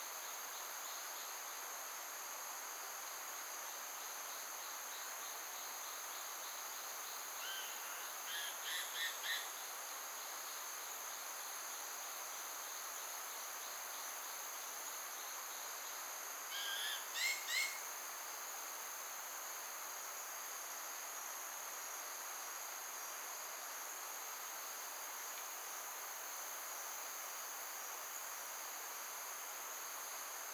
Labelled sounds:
Black-and-red Broadbill (Cymbirhynchus macrorhynchos)
- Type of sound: call
- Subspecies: siamensis
- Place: Cat Tien National Park, Đồng Nai, Vietnam
- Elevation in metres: 150
- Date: 2022-09-24 10:00